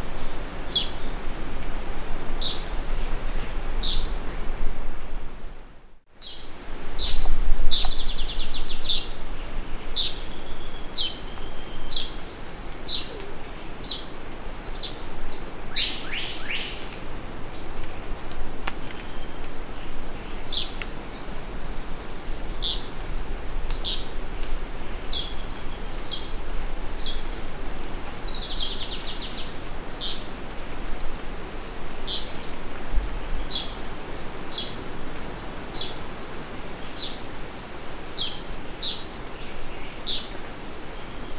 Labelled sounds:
Puerto Rican Tody (Todus mexicanus)
- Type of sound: song